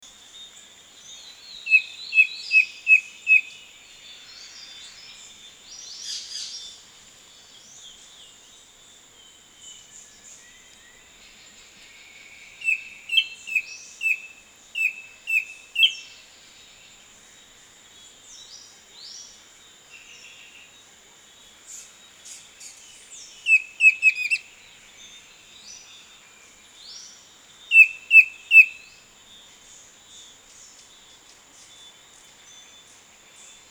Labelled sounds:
Grey-collared Becard (Pachyramphus major)
- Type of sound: song
- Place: Sierra Madre del Sur, Oaxaca, Mexico
- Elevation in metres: 2000
- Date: 2013-04-07 10:00
- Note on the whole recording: song in response to playback from the same bird as in XC190786. Location is approximate